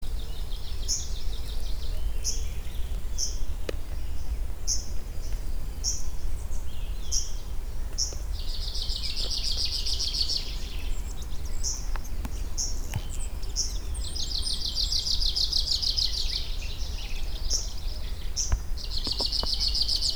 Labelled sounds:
Arctic Warbler (Phylloscopus borealis)
- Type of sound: song
- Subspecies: hylebata
- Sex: male
- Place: Khasanskiy rayon, Primorskiy kray, Russian Federation
- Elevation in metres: 130
- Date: 2015-05-17 07:00